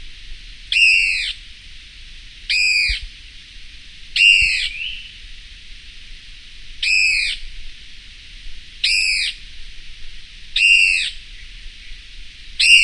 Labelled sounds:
Tufted Antshrike (Mackenziaena severa)
- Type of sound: alarm call